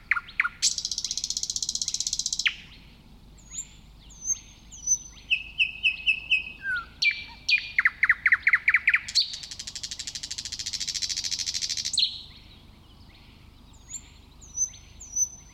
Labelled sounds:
Thrush Nightingale (Luscinia luscinia)
- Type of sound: song